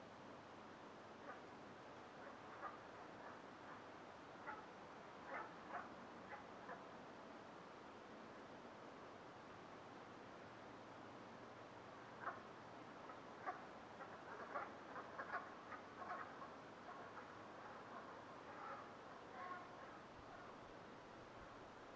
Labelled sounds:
Brant Goose (Branta bernicla)
- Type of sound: nocturnal flight call
- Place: Dunkerque, Nord, Hauts-de-France, France
- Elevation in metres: 10
- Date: 2020-04-03 02:32